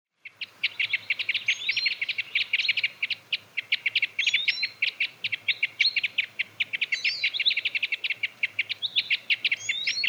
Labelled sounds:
Parrot Crossbill (Loxia pytyopsittacus)
- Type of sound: excitement call
- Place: Östervåla area, Uppland, Sweden
- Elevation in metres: 50
- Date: 2012-04-20 06:55
- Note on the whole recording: A pair alarming after playing pygmy owl calls. Same birds as on XC99881